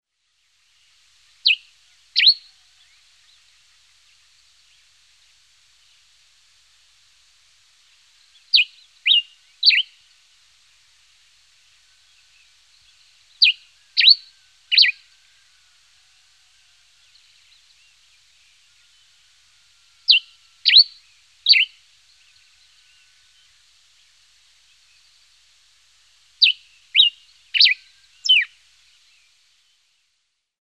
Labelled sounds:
Diuca Finch (Diuca diuca)
- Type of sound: song
- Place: PN Lago Puelo, Chubut, Argentina